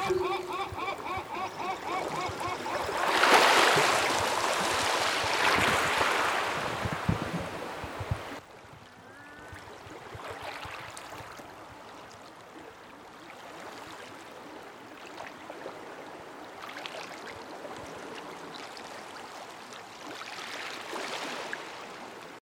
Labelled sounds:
Yellow-footed Gull (Larus livens)
- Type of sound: call